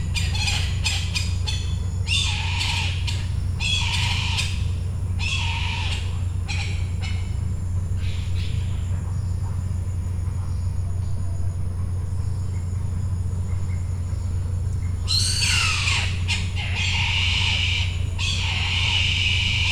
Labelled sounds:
Yellow-headed Caracara (Milvago chimachima)
- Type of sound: song